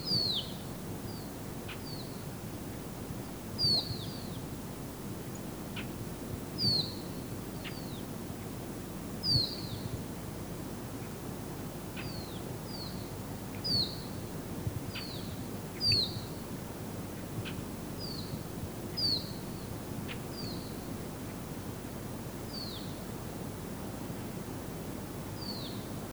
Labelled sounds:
Greyish Baywing (Agelaioides badius)
- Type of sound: call